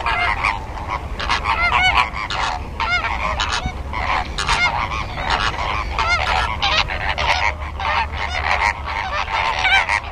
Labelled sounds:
Greater Flamingo (Phoenicopterus roseus)
- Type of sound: call